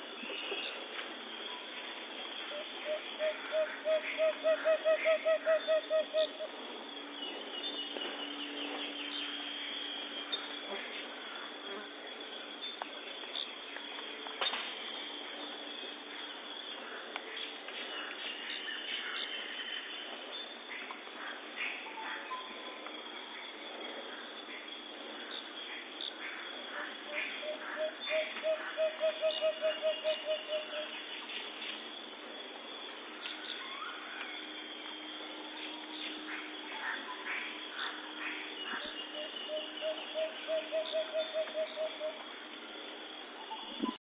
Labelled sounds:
Tawny-bellied Screech Owl (Megascops watsonii)
- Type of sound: song